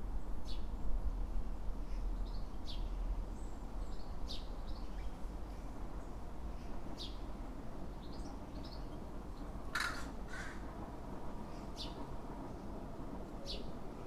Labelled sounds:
House Sparrow (Passer domesticus)
- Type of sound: call